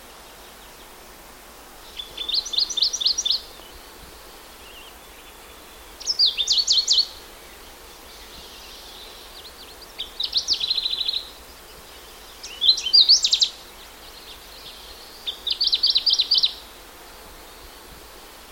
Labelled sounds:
Martens's Warbler (Phylloscopus omeiensis)
- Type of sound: song
- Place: Lama Monastery, nr Wolong, Sichuan, China
- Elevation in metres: 2200
- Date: 2015-06-06 15:00